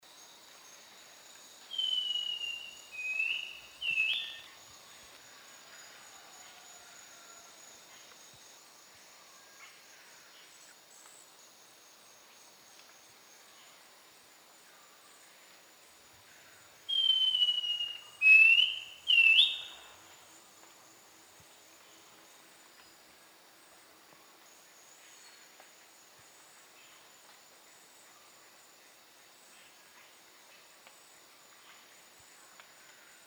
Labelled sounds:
Brown-winged Schiffornis (Schiffornis turdina)
- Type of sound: song
- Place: Rio Teles Pires, Parque Nacional do Juruena, Apiacás, Mato Grosso, Brazil
- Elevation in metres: 140
- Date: 2008-03-07 15:10
- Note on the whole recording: DCB 614-18